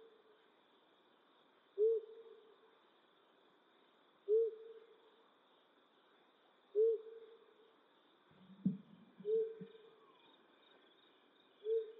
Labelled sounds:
Flammulated Owl (Psiloscops flammeolus)
- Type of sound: song